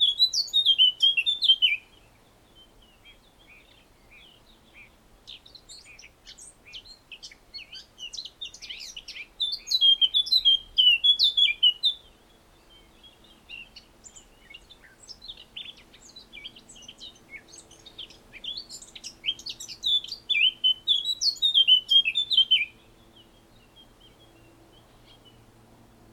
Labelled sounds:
Eurasian Blackcap (Sylvia atricapilla)
- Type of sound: song